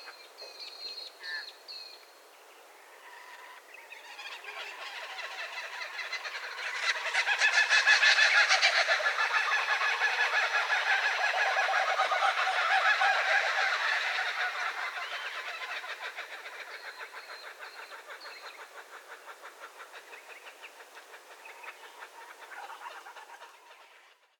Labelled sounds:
Laughing Kookaburra (Dacelo novaeguineae)
- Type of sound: call